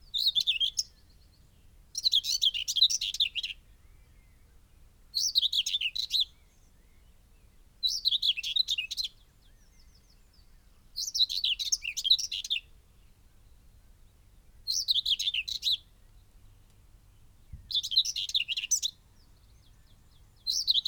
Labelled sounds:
Common Whitethroat (Curruca communis)
- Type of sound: song